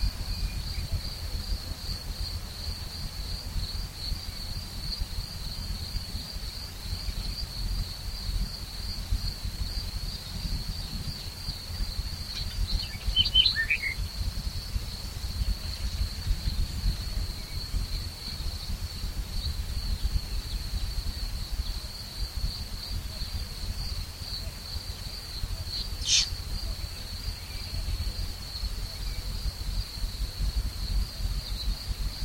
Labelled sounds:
Barred Warbler (Curruca nisoria)